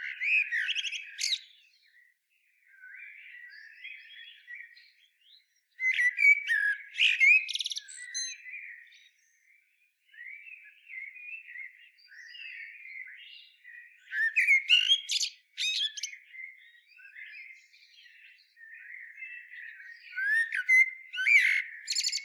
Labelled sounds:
Common Blackbird (Turdus merula)
- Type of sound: song